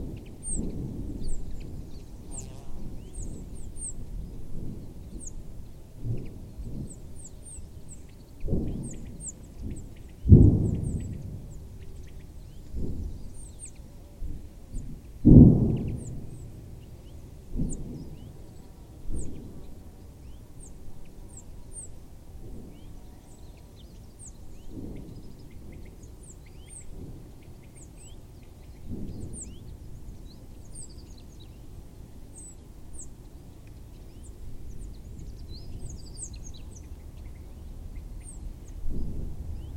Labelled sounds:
Common Quail (Coturnix coturnix)
- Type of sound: song